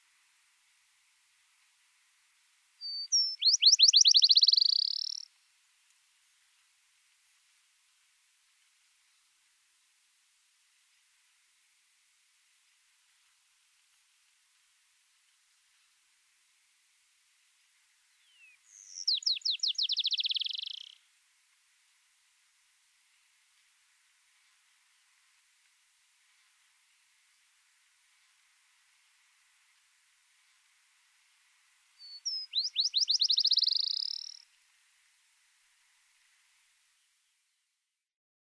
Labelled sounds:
Black-chinned Sparrow (Spizella atrogularis)
- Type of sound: song